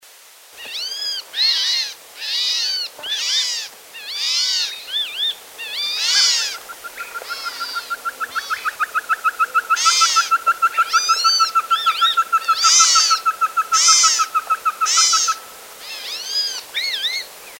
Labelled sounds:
Tropical Gnatcatcher (Polioptila plumbea)
- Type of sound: call
- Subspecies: maior
- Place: 10km west of Bagua Grande, Amazonas, Peru
- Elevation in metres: 550
- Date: 2003-09-06 07:05
- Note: A pair mobbing Glaucidium peruanum